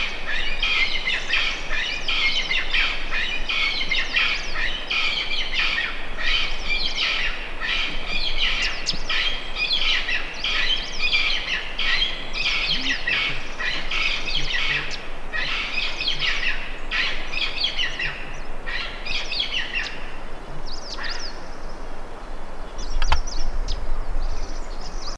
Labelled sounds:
Verreaux's Monal-Partridge (Tetraophasis obscurus)
- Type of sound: song
- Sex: female, male
- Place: below Mengbi Pass, Maerkang-Balangshan highway, Sichuan, China
- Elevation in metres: 3500
- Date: 2012-06-01 08:20
- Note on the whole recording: This sounds like a duet but birds not seen calling together. Probably not the same pair as XC11109. Very first part of the song is missing